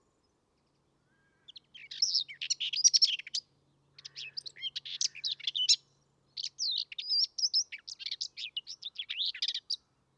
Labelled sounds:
Common Whitethroat (Curruca communis)
- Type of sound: song